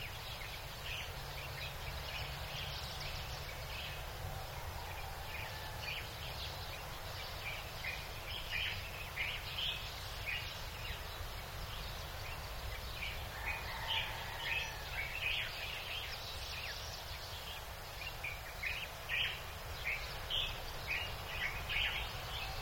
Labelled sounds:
Common Bulbul (Pycnonotus barbatus)
- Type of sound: alarm call